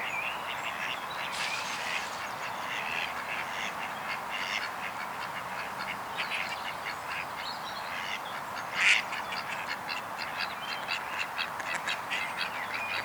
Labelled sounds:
Mallard (Anas platyrhynchos)
- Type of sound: call